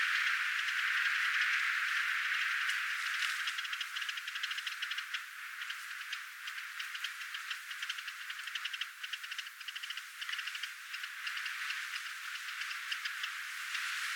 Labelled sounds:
Sardinian Warbler (Curruca melanocephala)
- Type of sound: alarm call